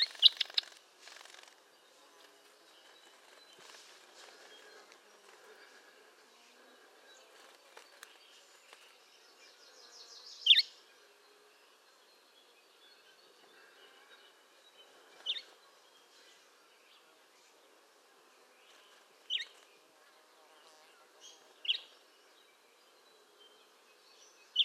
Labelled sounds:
Grey Silky-flycatcher (Ptiliogonys cinereus)
- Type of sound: call
- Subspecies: otofuscus
- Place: Reserva de la Chara Pinta (Tufted Jay Preserve), Sinaloa, Mexico
- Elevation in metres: 2100
- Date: 2019-04-21 12:11
- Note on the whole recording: calling from 20 m up in a pine, flying to another pine with a little rattling series of notes, then resuming calling again from its new perch